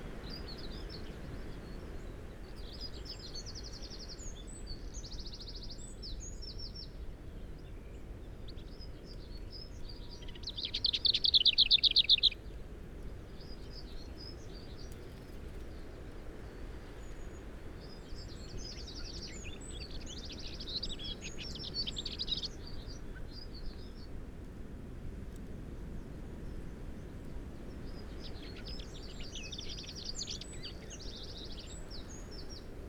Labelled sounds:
Lesser Whitethroat (Curruca curruca)
- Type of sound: song